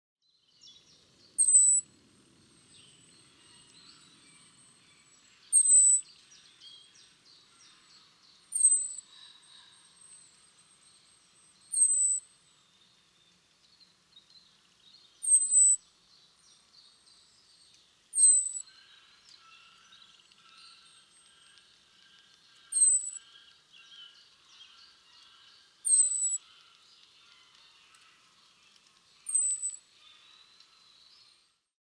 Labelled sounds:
European Robin (Erithacus rubecula)
- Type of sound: call
- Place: Zemst, Vlaams-Brabant, Vlaanderen, Belgium
- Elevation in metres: 10
- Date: 2019-03-22 14:00